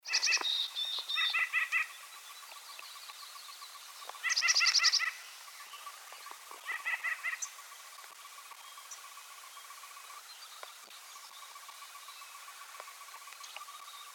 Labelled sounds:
White-breasted Nuthatch (Sitta carolinensis)
- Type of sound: call
- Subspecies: tenuissima
- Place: Clark Mountain, San Bernardino, California, United States
- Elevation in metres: 2100
- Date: 1995-05-27